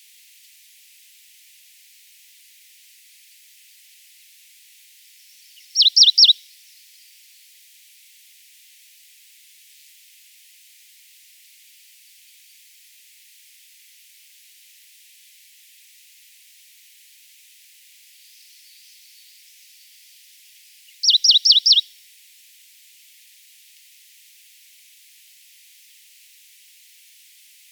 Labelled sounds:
Dusky Warbler (Phylloscopus fuscatus)
- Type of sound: song